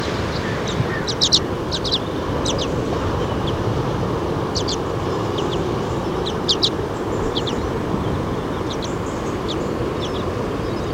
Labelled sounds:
Lesser Redpoll (Acanthis cabaret)
- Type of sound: flight call
- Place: Ireland (near Tara Hill), Wexford, County Wexford, Ireland
- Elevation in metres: 240
- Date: 2021-10-29 09:00